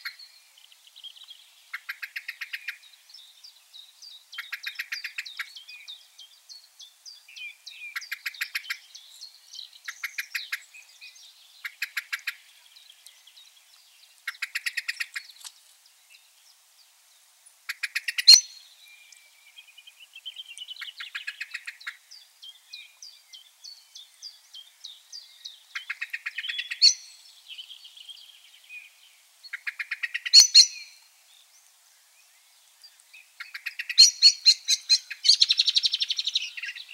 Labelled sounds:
Common Blackbird (Turdus merula)
- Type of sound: call